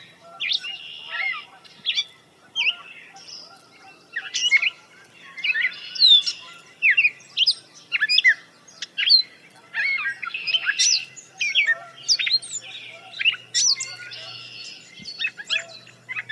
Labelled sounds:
Grey Catbird (Dumetella carolinensis)